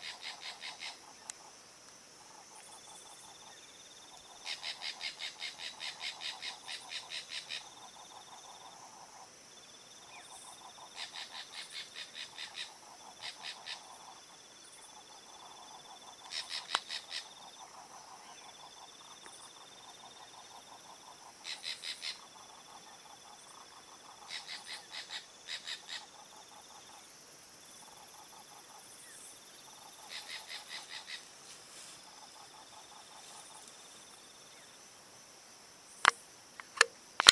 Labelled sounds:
Inca Jay (Cyanocorax yncas)
- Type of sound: call